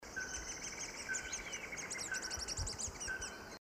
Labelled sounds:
Bay-ringed Tyrannulet (Phylloscartes sylviolus)
- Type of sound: dúo
- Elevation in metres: 200
- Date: 1996-09-06 9:30